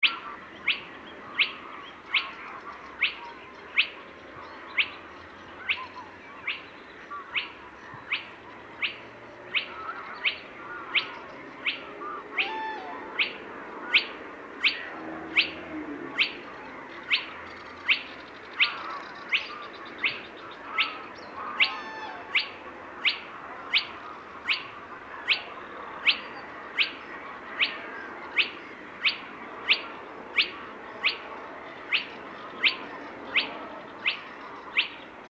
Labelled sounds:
Spotted Crake (Porzana porzana)
- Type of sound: song
- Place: Hjälstaviken, Sweden
- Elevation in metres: 0
- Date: 2022-06-11 22:00